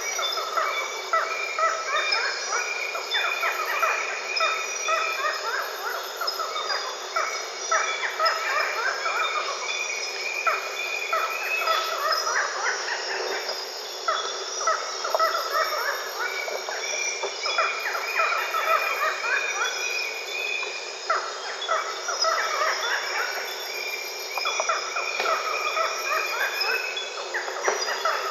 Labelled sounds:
Cryptic Forest Falcon (Micrastur mintoni)
- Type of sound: song